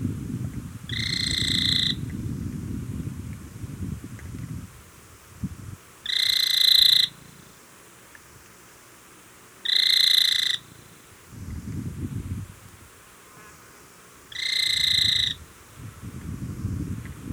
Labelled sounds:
Loja Tapaculo (Scytalopus androstictus)
- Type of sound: call